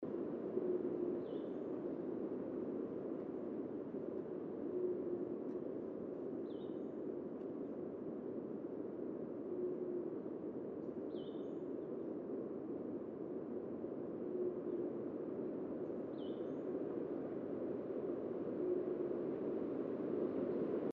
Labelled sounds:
Ruddy Quail-Dove (Geotrygon montana)
- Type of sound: song
- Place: Canada Honda, near El Triunfo, Chiapas, Mexico
- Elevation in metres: 1300
- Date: 2015-03-27 09:34
- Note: several were seen where this bird was singing, but the singing bird was not seen definitively